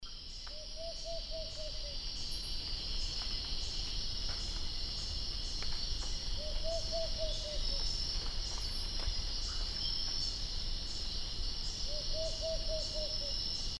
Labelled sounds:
Bare-shanked Screech Owl (Megascops clarkii)
- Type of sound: song
- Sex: male
- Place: Cuchilla del Lago, cuenca río Bonito, Corregimiento de Balboa, Unguía, Chocó, Colombia
- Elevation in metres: 1150
- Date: 2010-08-07 18:30
- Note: Bird seen and collected (ICN 38187)